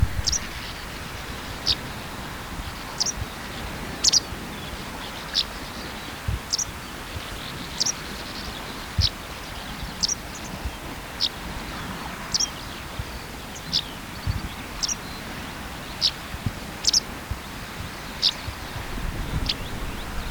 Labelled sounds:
White Wagtail (Motacilla alba)
- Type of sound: call
- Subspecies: alba
- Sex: male
- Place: Gedser Odde, Gedser Point, most southern point of Scandinavia, Denmark
- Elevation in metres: 8
- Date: 2014-07-19 04:54
- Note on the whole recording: Calling with beak full of food items! Breeding locality